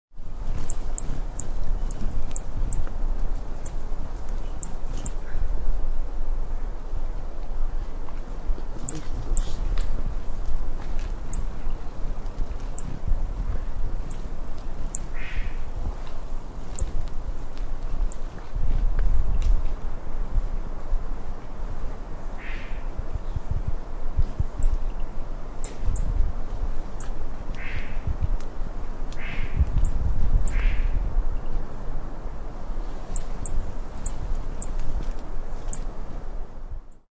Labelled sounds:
Chestnut-breasted Coronet (Boissonneaua matthewsii)
- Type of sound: call
- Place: Wayqechas, Manu Road, Cusco, Peru
- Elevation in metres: 3000
- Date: 2010-09-05 16:30